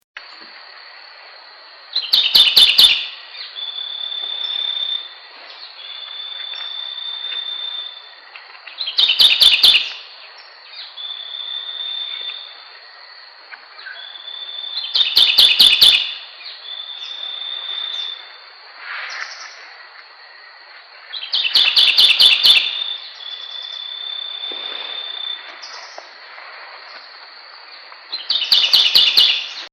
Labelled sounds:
Evergreen Forest Warbler (Bradypterus lopezi)
- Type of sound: call
- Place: Nyungwe Forest, Rwanda
- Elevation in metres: 2080
- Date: 2010-11-17 09:35